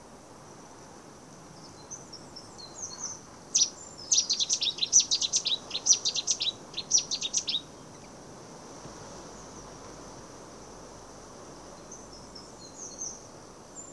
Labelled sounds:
Cetti's Warbler (Cettia cetti)
- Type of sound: song
- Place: Cahore Marsh, Ireland
- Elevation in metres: 0
- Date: 2022-04-24 19:00